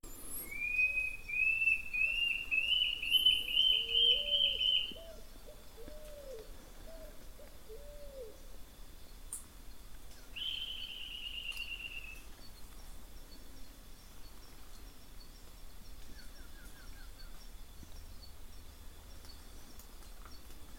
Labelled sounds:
Tufted Antshrike (Mackenziaena severa)
- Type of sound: song
- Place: Botucatu, São Paulo, Brazil
- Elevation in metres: 850
- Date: 2018-05-01 10:00